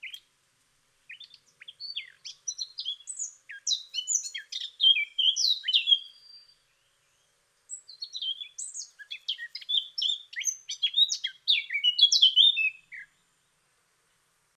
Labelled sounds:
Eurasian Blackcap (Sylvia atricapilla)
- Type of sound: song